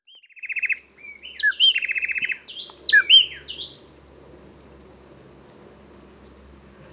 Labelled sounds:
Bar-winged Wood Wren (Henicorhina leucoptera)
- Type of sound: call, song
- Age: adult
- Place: Alto Nieve, east of Abra Patricia, San Martín, Peru
- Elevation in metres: 2000
- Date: 2022-11-15 11:00